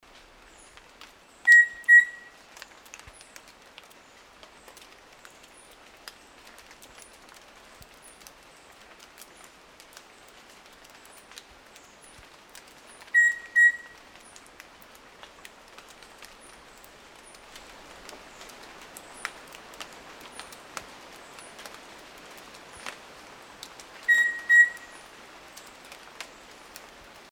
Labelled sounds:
Rufous-breasted Antthrush (Formicarius rufipectus)
- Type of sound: call
- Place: Antenna Road, Fortuna (Atlantic Slope), Panama
- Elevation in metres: 1100
- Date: 2011-02-17